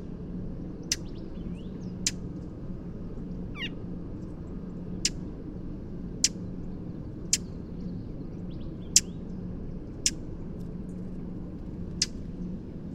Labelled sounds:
Long-billed Thrasher (Toxostoma longirostre)
- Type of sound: call